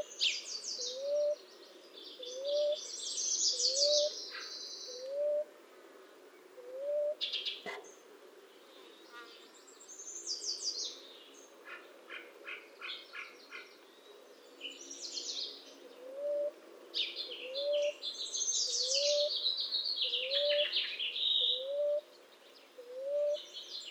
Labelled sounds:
Common Ground Dove (Columbina passerina)
- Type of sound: song